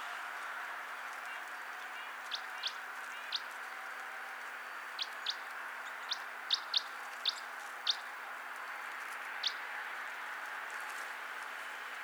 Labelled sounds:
Red Crossbill (Loxia curvirostra)
- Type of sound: call